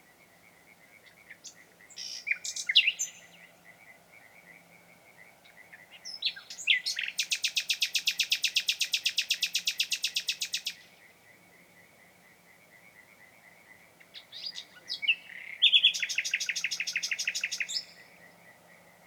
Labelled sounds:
Common Nightingale (Luscinia megarhynchos)
- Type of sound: song